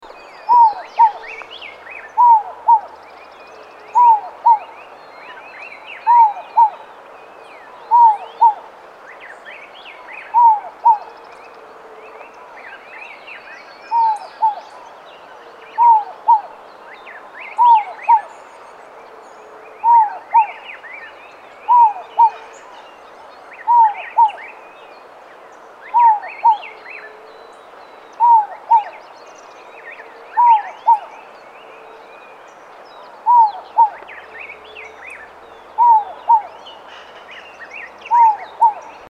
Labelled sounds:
Inca Dove (Columbina inca)
- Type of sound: song
- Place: Copala, Concordia, Sinaloa, Mexico
- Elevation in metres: 550
- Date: 2015-04-16 07:14